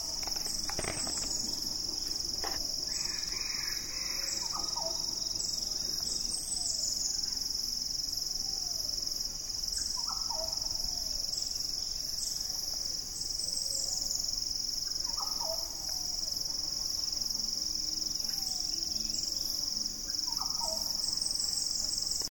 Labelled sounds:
Dusky-brown Oriole (Oriolus phaeochromus)
- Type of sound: song